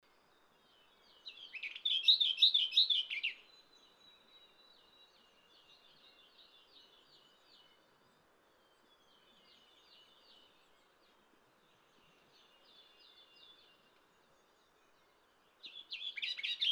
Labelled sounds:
Lesser Whitethroat (Curruca curruca)
- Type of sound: song
- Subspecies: blythi
- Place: Ider Gol, Mongolia
- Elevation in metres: 2230
- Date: 2013-05-25 05:12